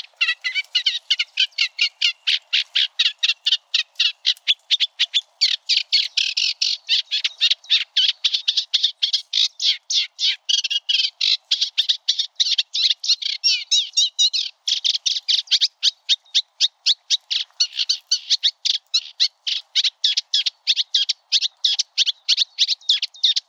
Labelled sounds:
Eurasian Reed Warbler (Acrocephalus scirpaceus)
- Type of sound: song